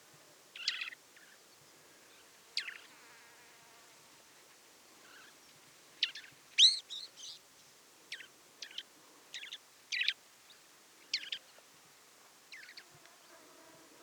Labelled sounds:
Asian Short-toed Lark (Alaudala cheleensis)
- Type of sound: alarm call, flight call
- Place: Durgun, Khovd, Mongolia
- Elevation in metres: 1200
- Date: 2022-09-03 09:00